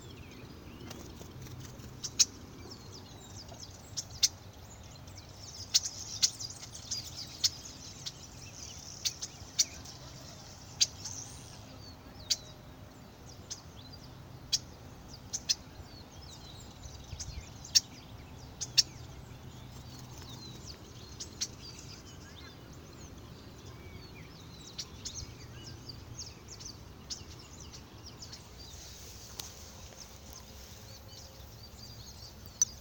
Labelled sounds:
Holub's Golden Weaver (Ploceus xanthops)
- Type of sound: call